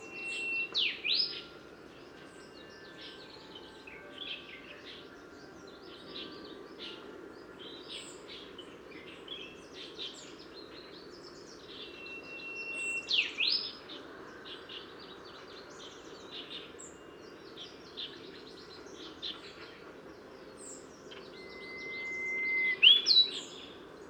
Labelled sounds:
Brown-flanked Bush Warbler (Horornis fortipes)
- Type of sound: song
- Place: Dongyin Jie-shou Memorial Hall, Taiwan
- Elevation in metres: 70
- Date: 2021-04-16 11:00